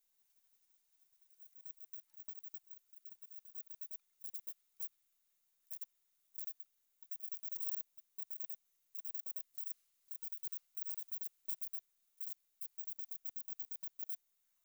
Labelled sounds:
Ligurian Alpine Bush-cricket (Anonconotus ligustinus)
- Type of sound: courtship song
- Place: Arrondissement de Nice (near Tende), Alpes-Maritimes, Provence-Alpes-Côte d'Azur, France
- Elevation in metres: 2200
- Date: 2023-08-23 08:00